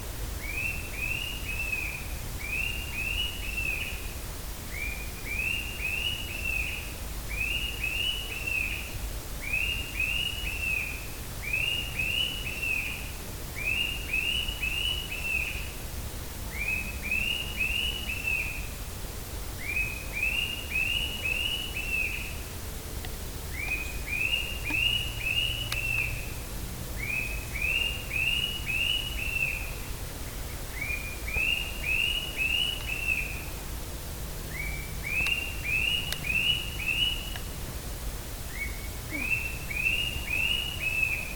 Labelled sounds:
Grey-hooded Attila (Attila rufus)
- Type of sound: song
- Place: Siderópolis, Santa Catarina state, Brazil
- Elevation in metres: 180
- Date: 2014-08-08 16:00